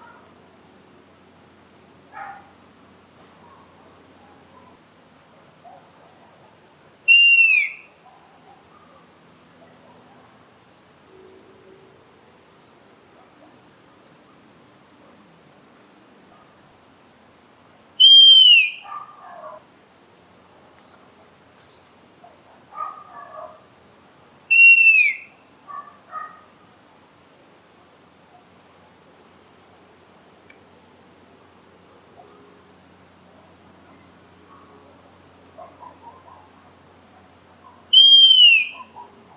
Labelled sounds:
Striped Owl (Asio clamator)